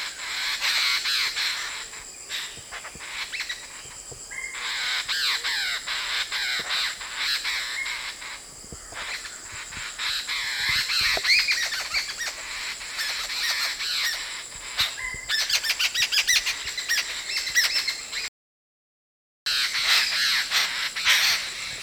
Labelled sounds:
Jungle Babbler (Argya striata)
- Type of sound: call